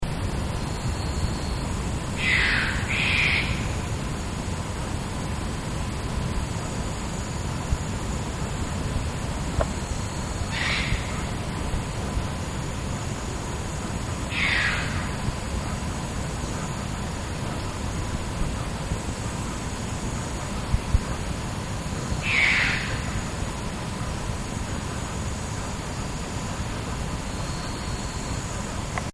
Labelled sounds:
Eclectus Parrot (Eclectus roratus)
- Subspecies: polychloros
- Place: Har, Kai Besar, Moluccas, Indonesia
- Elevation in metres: 120
- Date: 1994-04-26 11:10